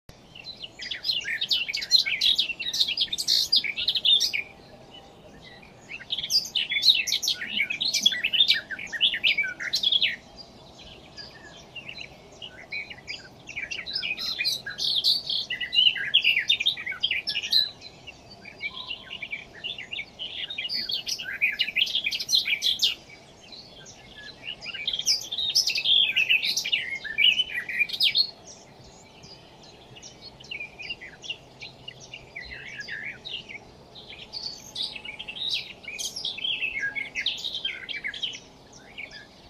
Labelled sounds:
Garden Warbler (Sylvia borin)
- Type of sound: song
- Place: Brandenburg (near Heidesee), Brandenburg, Germany
- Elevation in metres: 40
- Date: 2017-05-10 05:10